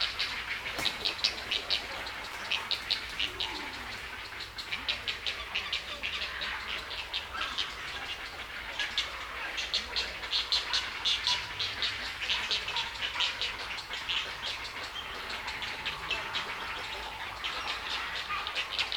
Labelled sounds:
Grey Heron (Ardea cinerea)